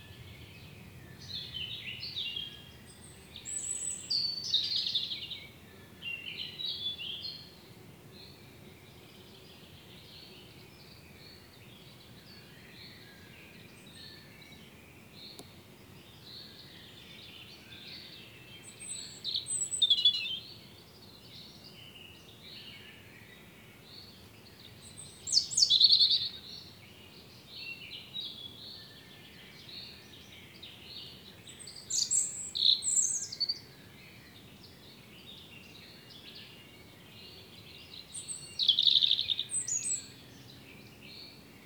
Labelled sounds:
European Robin (Erithacus rubecula)
- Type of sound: song